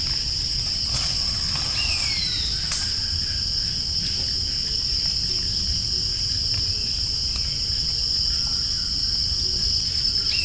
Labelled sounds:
Indian Pitta (Pitta brachyura)
- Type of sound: call
- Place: IIT Madras, Chennai, Tamil Nadu, India
- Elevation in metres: 10
- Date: 2015-10-31 05:30